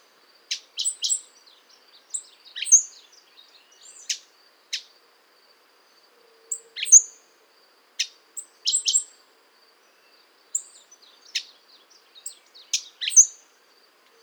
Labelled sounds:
Five-striped Sparrow (Amphispizopsis quinquestriata)
- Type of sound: song